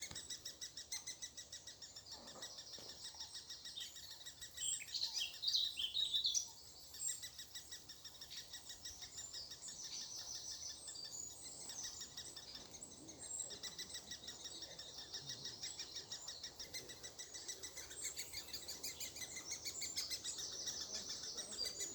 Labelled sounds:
Great Spotted Woodpecker (Dendrocopos major)
- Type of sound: begging call, call
- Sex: female
- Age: adult, nestling
- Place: Great Britain, Somerset, England, United Kingdom
- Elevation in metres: 0
- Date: 2019-05-24 15:00
- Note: Begging calls of nestlings within tree hole. Adult female calls twice (at eight seconds and ten seconds) before flying in to feed nestlings